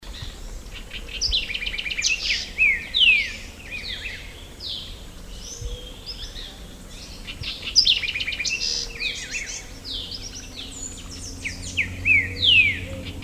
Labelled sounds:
Streaked Saltator (Saltator striatipectus)
- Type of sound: song
- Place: Vereda el Tres y medio, Puerto Salgar, Cundinamarca. Magdalena medio, Colombia
- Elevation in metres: 300
- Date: 2006-09-07 8:11